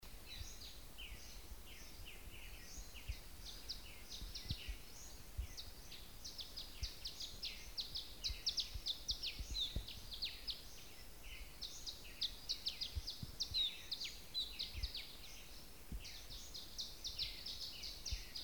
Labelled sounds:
Violet-green Swallow (Tachycineta thalassina)
- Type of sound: call, dawn song, dawn calls like dawn song
- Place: Observatorio area, Sierra San Pedro Martir, Baja California, Mexico
- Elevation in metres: 2400
- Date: 2001-06-15